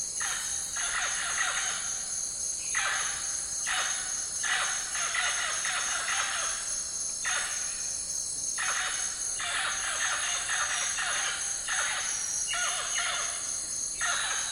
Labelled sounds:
Southern Mealy Amazon (Amazona farinosa)